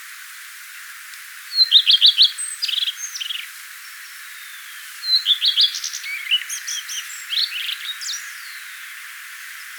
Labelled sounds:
Common Redstart (Phoenicurus phoenicurus)
- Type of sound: song
- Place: Amersfoort, Amersfoort, Utrecht, Netherlands
- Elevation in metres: 10
- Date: 2017-04-05 14:24